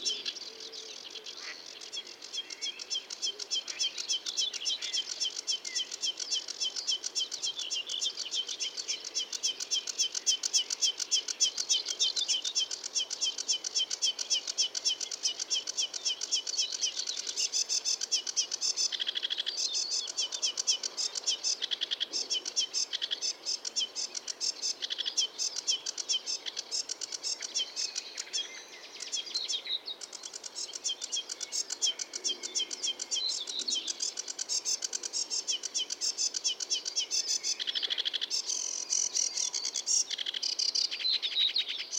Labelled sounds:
Sedge Warbler (Acrocephalus schoenobaenus)
- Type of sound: song